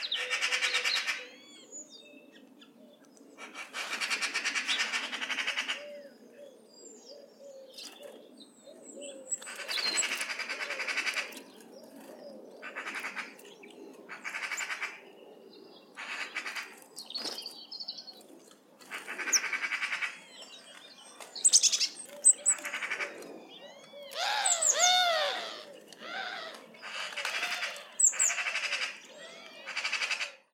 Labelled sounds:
Eurasian Magpie (Pica pica)
- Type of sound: call